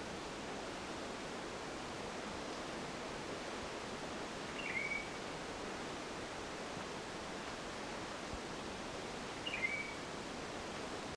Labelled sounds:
White-bellied Wren (Uropsila leucogastra)
- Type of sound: song